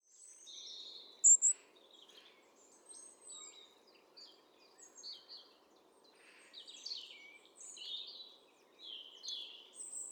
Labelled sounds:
Common Firecrest (Regulus ignicapilla)
- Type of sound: call
- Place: Arrondissement Turnhout (near Geel), Antwerpen, Vlaams Gewest, Belgium
- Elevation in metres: 20
- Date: 2022-03-03 09:10